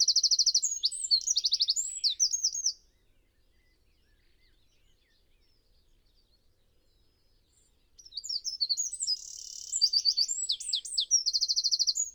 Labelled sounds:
Eurasian Wren (Troglodytes troglodytes)
- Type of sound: song